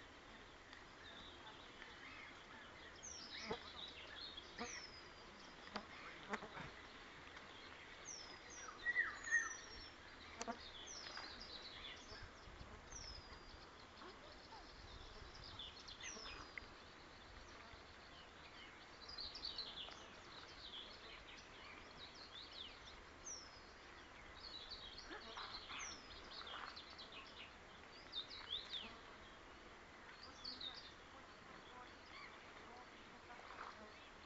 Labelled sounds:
Eurasian Penduline Tit (Remiz pendulinus)